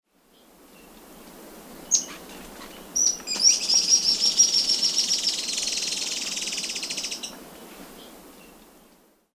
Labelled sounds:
White-browed Spinetail (Hellmayrea gularis)
- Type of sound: call, song
- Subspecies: gularis
- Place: Esmeraldas: Cayapachupa, Cordillera de Toisán, Cotacachi-Cayapas Ecological Reserve, Ecuador
- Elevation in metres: 3200